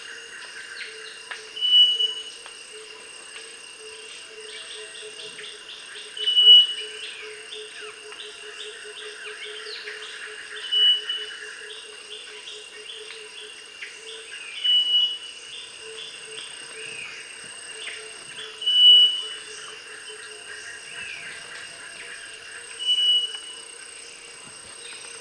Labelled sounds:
Blackcap Illadopsis (Illadopsis cleaveri)
- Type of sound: song